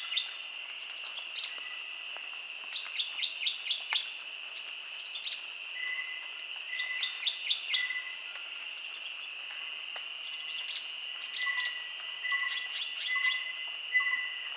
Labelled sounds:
Black-naped Monarch (Hypothymis azurea)
- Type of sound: song